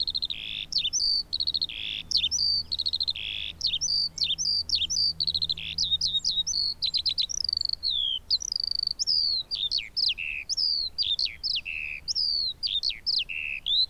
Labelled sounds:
Eurasian Skylark (Alauda arvensis)
- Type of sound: song